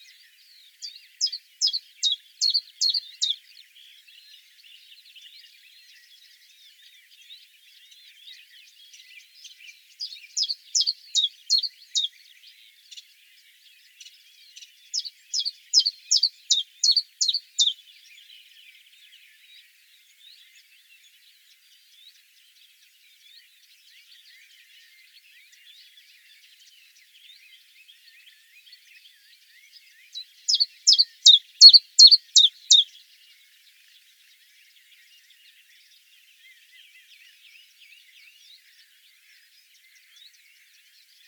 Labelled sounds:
Common Chiffchaff (Phylloscopus collybita)
- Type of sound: song
- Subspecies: collybita
- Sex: male
- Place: Region Hannover (near Wunstorf), Niedersachsen, Germany
- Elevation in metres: 40
- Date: 2019-06-01 07:30